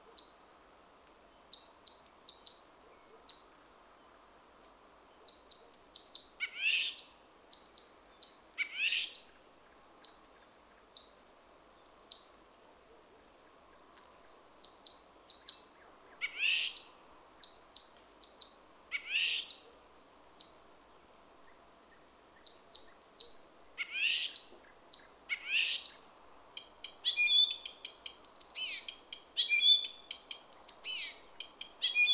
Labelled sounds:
Blyth's Reed Warbler (Acrocephalus dumetorum)